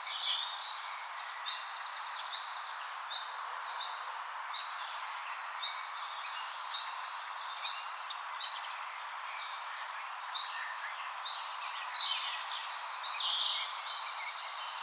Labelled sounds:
Eurasian Blue Tit (Cyanistes caeruleus)
- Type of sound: call